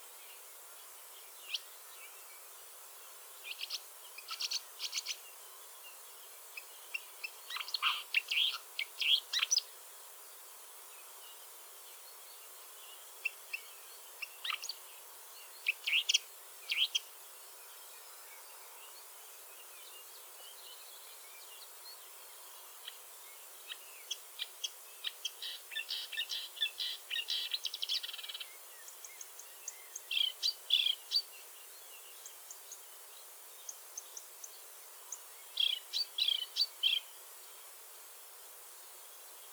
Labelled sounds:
Marsh Warbler (Acrocephalus palustris)